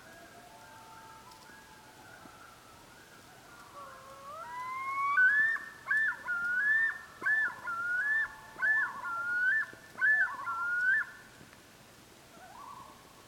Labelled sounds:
Common Loon (Gavia immer)
- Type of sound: call